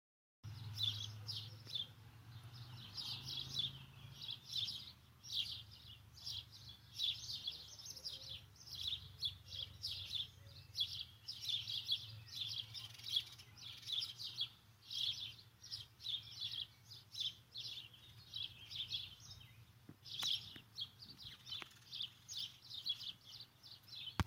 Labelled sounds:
Italian Sparrow (Passer italiae)
- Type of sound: song
- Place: Molino di Gressa, Bibbiena, Province of Arezzo, Tuscany, Italy
- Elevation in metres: 380
- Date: 2022-05-31 17:00